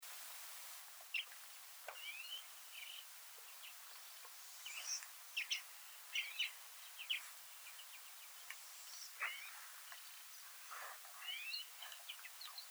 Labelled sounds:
Common Redpoll (Acanthis flammea)
- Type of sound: call
- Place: Forêt Montmorency, La Côte-de-Beaupré, Québec, Canada
- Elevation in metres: 750
- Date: 2012-01-28 10:21
- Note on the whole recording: Small flock foraging among young White Birch trees in a small clearing at the top of a hill. The flock is flying away at the end of the recording